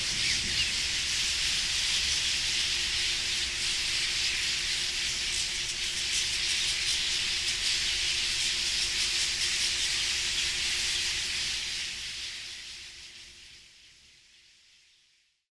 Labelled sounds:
Purple Martin (Progne subis)
- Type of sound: call